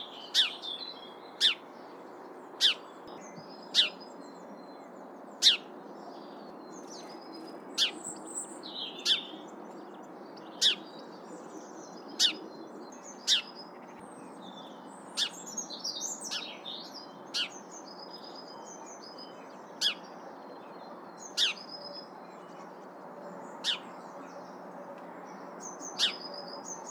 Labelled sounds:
House Sparrow (Passer domesticus)
- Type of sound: call
- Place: Basildon District, Essex, England, United Kingdom
- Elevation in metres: 10
- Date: 2016-01-23 08:00
- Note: Recorded in Wat Tyler Country Park